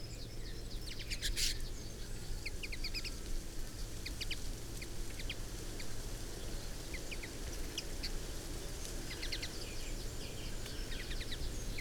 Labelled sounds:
Common Linnet (Linaria cannabina)